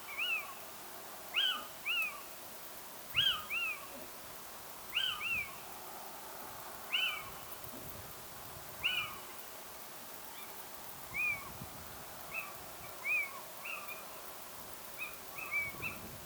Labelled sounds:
Little Owl (Athene noctua)